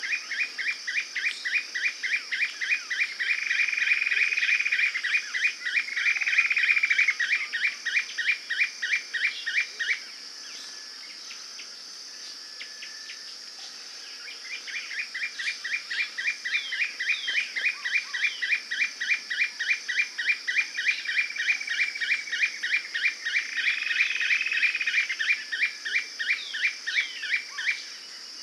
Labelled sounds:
Spotted Puffbird (Bucco tamatia)
- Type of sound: song
- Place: Chapada de Areia, State of Tocantins, Brazil
- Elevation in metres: 220
- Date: 2018-08-21 07:30